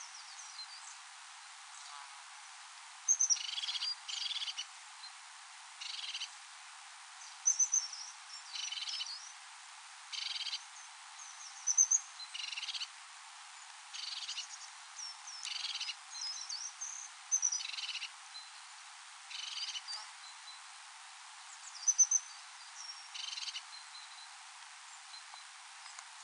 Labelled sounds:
European Crested Tit (Lophophanes cristatus)
- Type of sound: alarm call